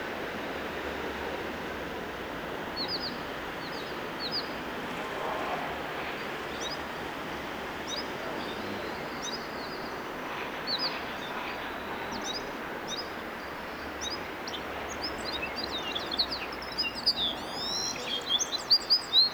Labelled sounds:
Atlantic Canary (Serinus canaria)
- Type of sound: song